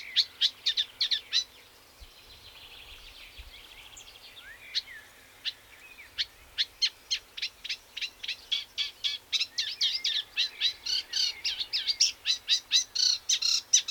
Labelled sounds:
Eurasian Reed Warbler (Acrocephalus scirpaceus)
- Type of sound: song